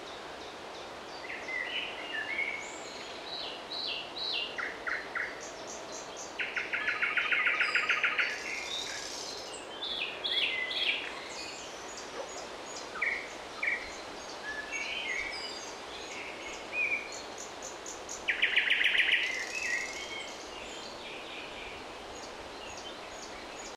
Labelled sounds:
Thrush Nightingale (Luscinia luscinia)
- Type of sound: song